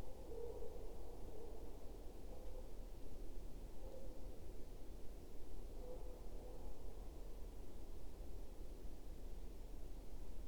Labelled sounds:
Great Grey Owl (Strix nebulosa)
- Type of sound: song